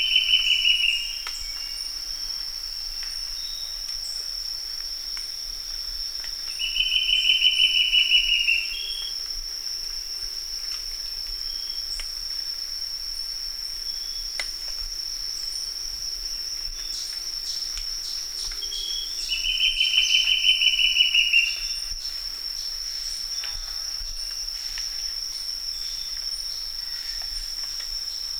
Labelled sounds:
Western Fire-eye (Pyriglena maura)
- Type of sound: song